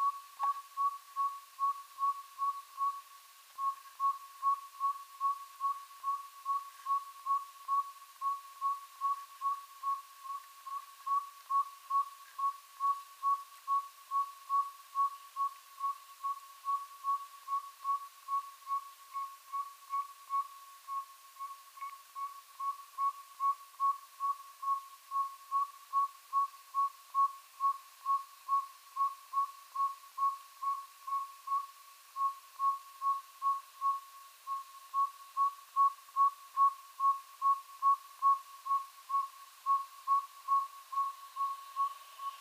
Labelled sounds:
Northern Saw-whet Owl (Aegolius acadicus)